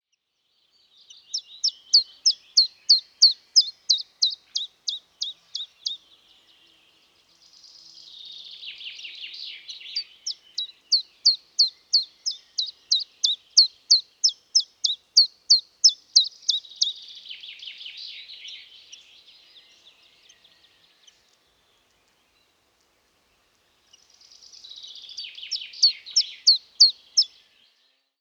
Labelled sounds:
Common Chiffchaff (Phylloscopus collybita)
- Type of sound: song
- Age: adult
- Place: Kråknäsmossen, Falun Municipality, Dalarnas län, Sweden
- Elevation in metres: 110
- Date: 2020-05-25 17:00